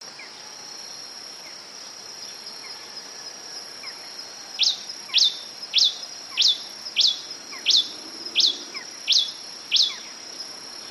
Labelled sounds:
Red Pileated Finch (Coryphospingus cucullatus)
- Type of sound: song
- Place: Erechim, Rio Grande do Sul, Brazil
- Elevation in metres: 700
- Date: 2013-02-15 06:30